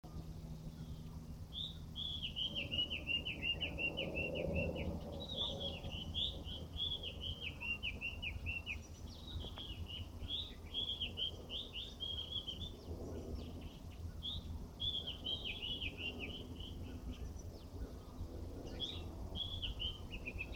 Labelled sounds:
Spiny Babbler (Turdoides nipalensis)
- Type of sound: song
- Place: Shanti Stupa, Pokhara, Nepal
- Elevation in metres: 1200
- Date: 2017-04-10 06:24